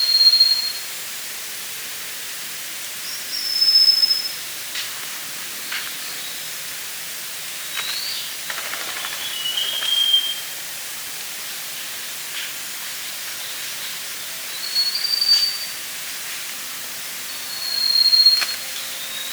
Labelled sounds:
Mountain Tailorbird (Phyllergates cucullatus)
- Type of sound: song